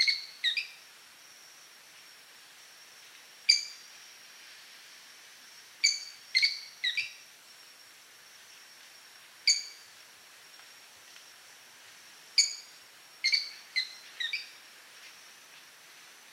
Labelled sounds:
White-bellied Tody-Tyrant (Hemitriccus griseipectus)